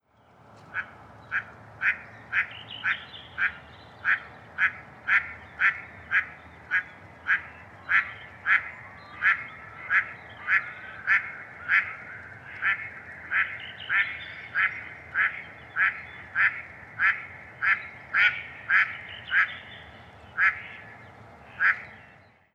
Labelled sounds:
Mallard (Anas platyrhynchos)
- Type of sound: call
- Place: Ratuträsket, Robertsfors Ö, Robertsfors Municipality, Västerbotten County, Sweden
- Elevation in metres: 20
- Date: 2022-04-24 21:00